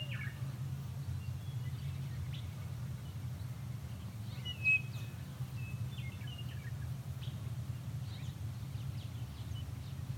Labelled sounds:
Western Meadowlark (Sturnella neglecta)
- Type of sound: song